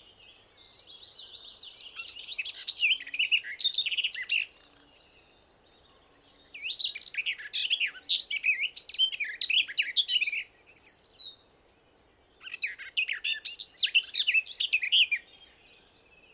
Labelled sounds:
Garden Warbler (Sylvia borin)
- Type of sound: song